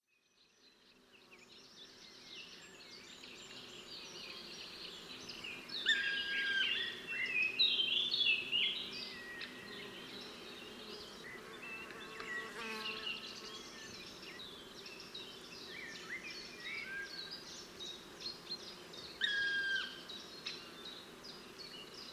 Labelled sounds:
Black Woodpecker (Dryocopus martius)
- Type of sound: call, flight call, song
- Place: Manre, Ardennes, Champagne-Ardenne, France
- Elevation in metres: 140
- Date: 2014-05-29 15:00